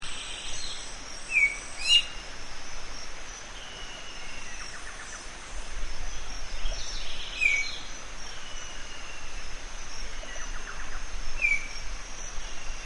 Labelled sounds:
Hauxwell's Thrush (Turdus hauxwelli)
- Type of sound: call
- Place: Manu Learning Center, Madre de Dios, Peru
- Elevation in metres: 500
- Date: 2011-06-17 06:00